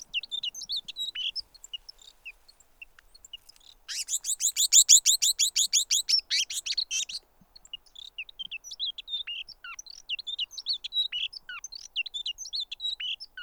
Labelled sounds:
Timberline Wren (Thryorchilus browni)